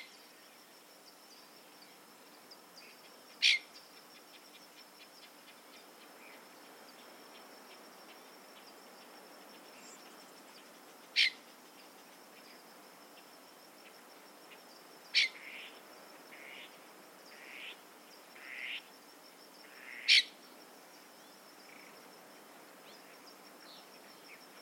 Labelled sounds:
Grey Thrasher (Toxostoma cinereum)
- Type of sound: call